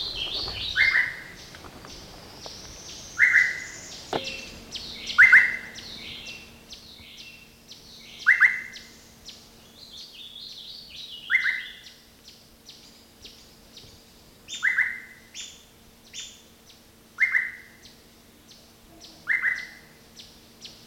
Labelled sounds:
Schwartz's Antthrush (Chamaeza turdina)
- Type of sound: call